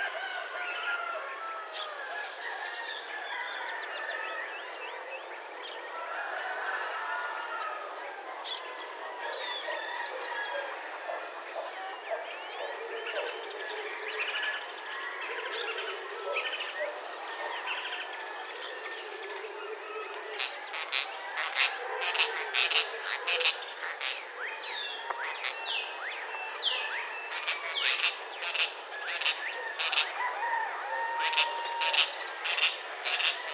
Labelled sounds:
Masked Tityra (Tityra semifasciata)